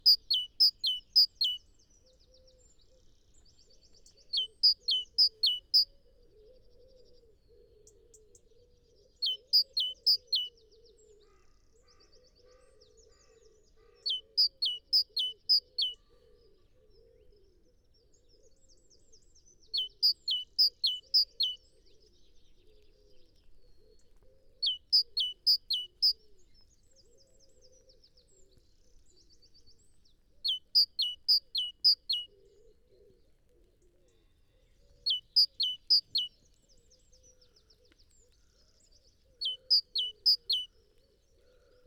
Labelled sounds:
Great Tit (Parus major)
- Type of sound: song
- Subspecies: newtoni
- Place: Ryedale District (near Helperthorpe), North Yorkshire, England, United Kingdom
- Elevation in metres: 80
- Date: 2018-03-20 05:03